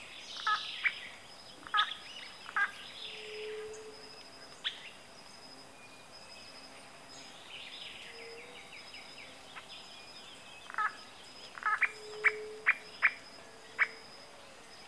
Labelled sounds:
Rio de Janeiro Antbird (Cercomacra brasiliana)